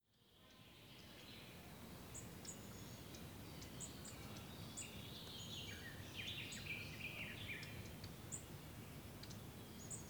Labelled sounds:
Long-tailed Tit (Aegithalos caudatus)
- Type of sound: alarm call, call
- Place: Naturpark Stromberg-Heuchelberg, Baden-Württemberg, Germany
- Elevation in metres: 400
- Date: 2020-05-03 13:45
- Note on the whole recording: Probably investigating recorder placed on ground. Unattended recording from frequently used forest track in mixed forest. Equipment: Sony PCM-D100. Extract of XC628135. Not exact location